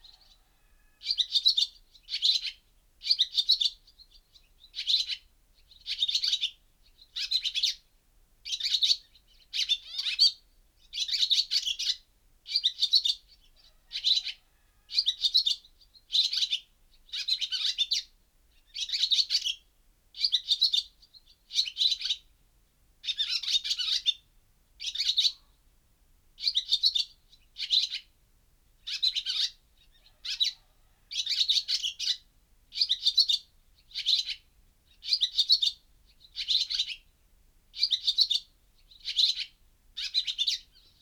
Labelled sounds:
Barn Swallow (Hirundo rustica)
- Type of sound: song